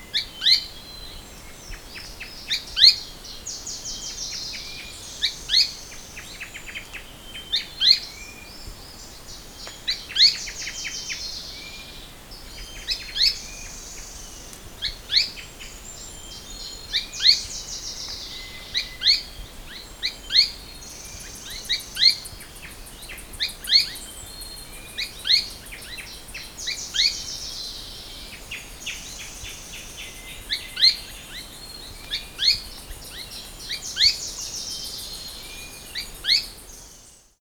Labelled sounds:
Azara's Spinetail (Synallaxis azarae)
- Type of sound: song